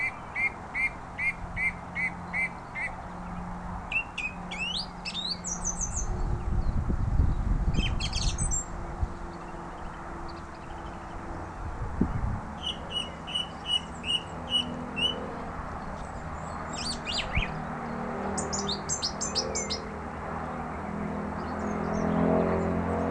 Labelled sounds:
Song Thrush (Turdus philomelos)
- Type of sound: song
- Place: Grangetown (near Cardiff), Cardiff, Wales, United Kingdom
- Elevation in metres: 10
- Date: 2015-05-17 11:30